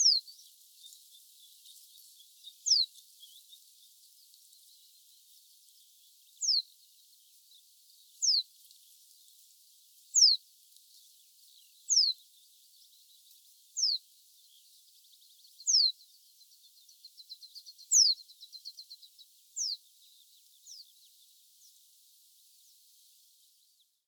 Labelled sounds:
Common Reed Bunting (Emberiza schoeniclus)
- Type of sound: call